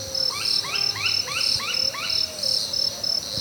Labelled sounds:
Helmeted Woodpecker (Celeus galeatus)
- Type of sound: call
- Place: Reserva Natural del Bosque Mbaracayú, Paraguay
- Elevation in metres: 170
- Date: 2014-09-11 17:00